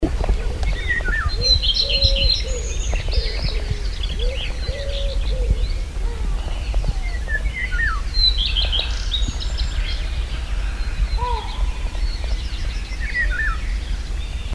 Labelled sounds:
Eurasian Golden Oriole (Oriolus oriolus)
- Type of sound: song
- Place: Hallands Väderö, Sweden
- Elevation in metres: 13
- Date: 2019-05-20 07:26